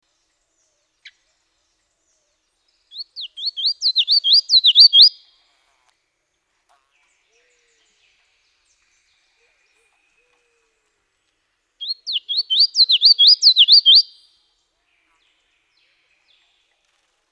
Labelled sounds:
Bahama Yellowthroat (Geothlypis rostrata)
- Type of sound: call, song
- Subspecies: exigua
- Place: Maiden Hair Coppice, North Andros, Bahamas
- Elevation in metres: 20
- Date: 2016-05-22 07:00